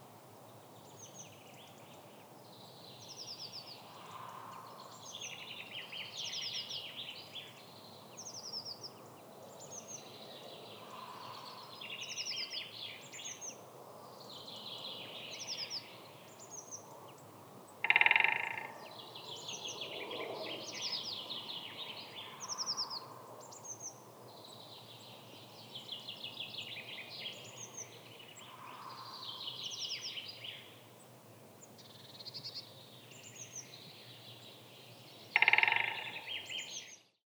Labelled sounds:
Great Spotted Woodpecker (Dendrocopos major)
- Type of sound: drumming